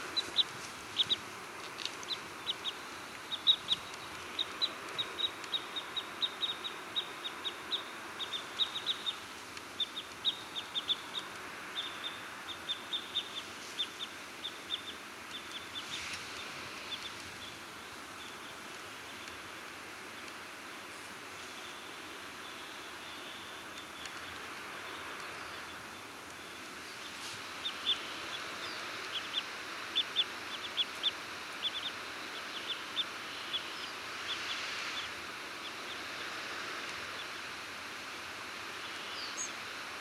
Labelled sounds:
Red Crossbill (Loxia curvirostra)
- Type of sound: song
- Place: Frihetsli, Norway
- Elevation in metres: 350
- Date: 2012-06-16 07:00